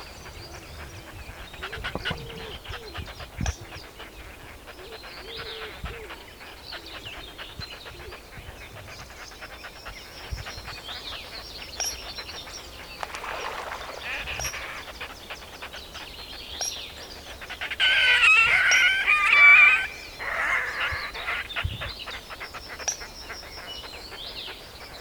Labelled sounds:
Red-necked Grebe (Podiceps grisegena)
- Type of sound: song